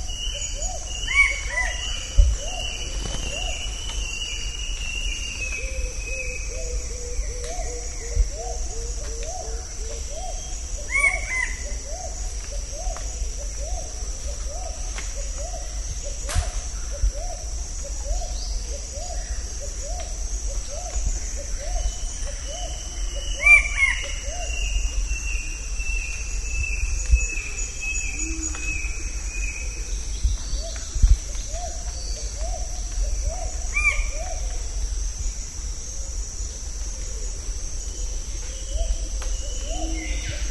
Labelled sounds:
King Bird-of-paradise (Cicinnurus regius)
- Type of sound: call